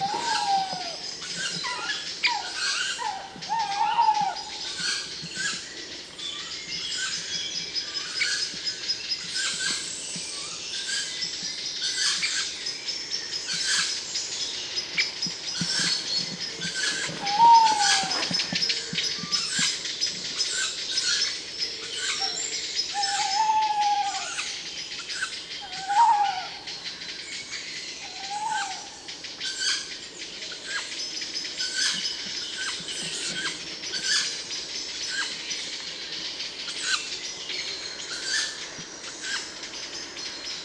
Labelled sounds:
Tawny Owl (Strix aluco)
- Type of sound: alarm call, begging call, call, flight call, song, vario
- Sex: female, male
- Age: juvenile
- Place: Saint-Forget, Yvelines, Île-de-France, France
- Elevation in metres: 100
- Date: 2018-06-10 06:00